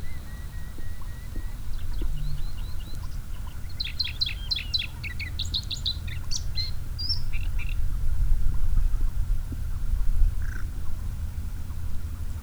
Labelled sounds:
Moustached Warbler (Acrocephalus melanopogon)
- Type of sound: song